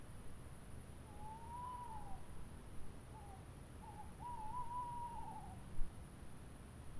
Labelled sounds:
Tawny Owl (Strix aluco)
- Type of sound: song
- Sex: male
- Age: adult
- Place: Espirat, Puy-de-Dôme, Auvergne-Rhône-Alpes, France
- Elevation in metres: 340
- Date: 2019-08-29 22:00